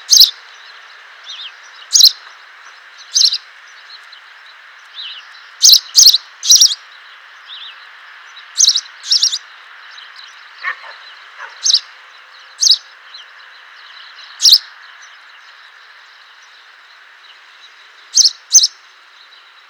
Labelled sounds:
House Sparrow (Passer domesticus)
- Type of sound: song